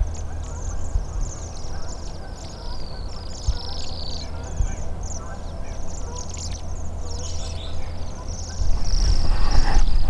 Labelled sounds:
Bohemian Waxwing (Bombycilla garrulus)
- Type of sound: song